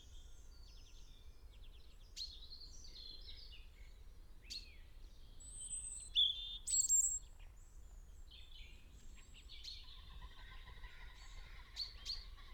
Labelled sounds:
European Robin (Erithacus rubecula)
- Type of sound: song